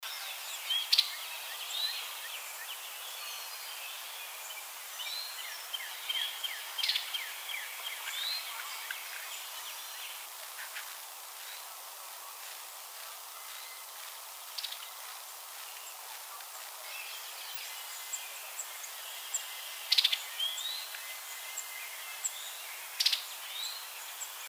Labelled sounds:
Summer Tanager (Piranga rubra)
- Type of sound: call
- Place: Elsen's Hill, DuPage County, Illinois, United States
- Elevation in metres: 240
- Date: 2016-05-11 07:16